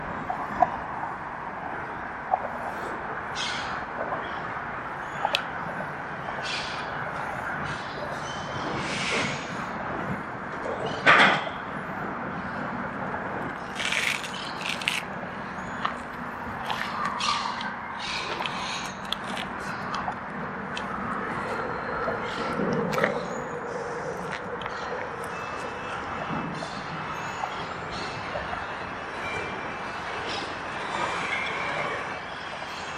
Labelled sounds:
Monk Parakeet (Myiopsitta monachus)
- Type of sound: call, flight call
- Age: adult
- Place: North Township (near Chicago), Cook County, Illinois, United States
- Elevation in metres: 180
- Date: 2022-05-16 07:11
- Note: Large nesting colony of about 30 birds under a bridge